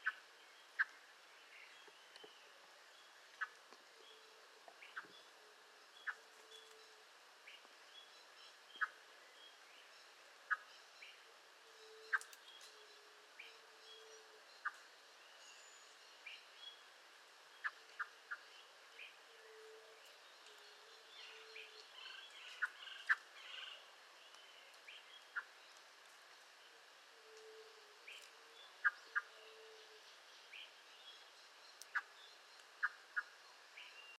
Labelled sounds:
Rufous-backed Thrush (Turdus rufopalliatus)